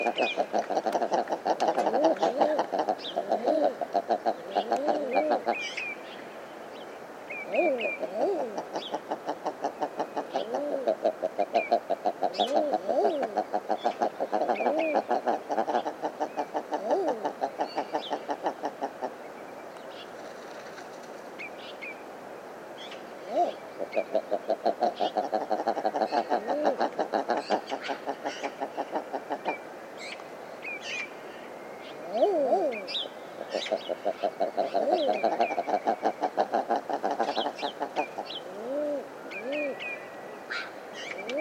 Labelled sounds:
Common Eider (Somateria mollissima)
- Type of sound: call
- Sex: female, male
- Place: Straumsbukta SNI, Norway
- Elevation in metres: 10
- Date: 2013-05-18 05:30